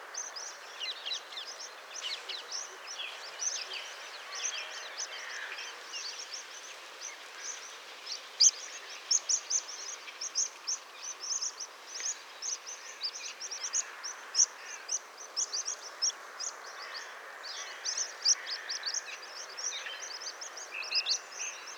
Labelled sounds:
Water Pipit (Anthus spinoletta)
- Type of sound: flight call
- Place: Gif-sur-Yvette, Essonne, Île-de-France, France
- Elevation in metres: 70
- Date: 2019-12-30 08:30